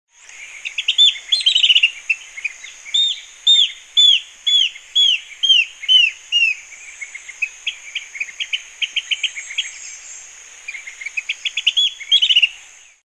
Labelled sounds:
Pale-tipped Inezia (Inezia caudata)
- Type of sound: song
- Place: Morrocoy NP, Falcon, Venezuela
- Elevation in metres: 0
- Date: 1997-02-10 09:00
- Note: ID certainty 100%. (Archiv. tape 53 side A track 24 seq. A)